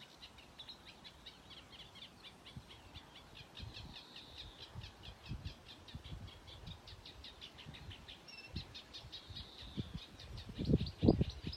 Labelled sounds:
Eurasian Reed Warbler (Acrocephalus scirpaceus)
- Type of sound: song